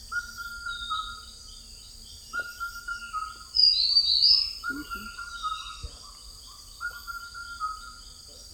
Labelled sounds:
Indian Cuckoo (Cuculus micropterus)
- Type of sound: song
- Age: adult
- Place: Mersing District (near Kahang), Johor, Malaysia
- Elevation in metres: 60
- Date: 2022-05-25 09:03